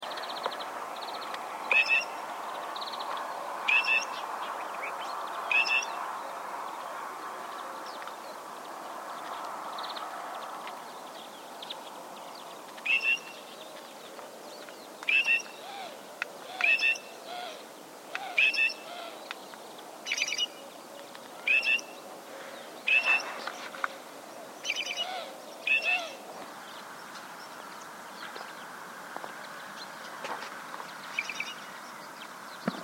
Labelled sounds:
Great Grey Shrike (Lanius excubitor)
- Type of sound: song
- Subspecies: aucheri
- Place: Bik'at Beit She'an (near Kfar Ruppin), North District, Israel
- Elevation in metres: -250
- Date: 2013-11-16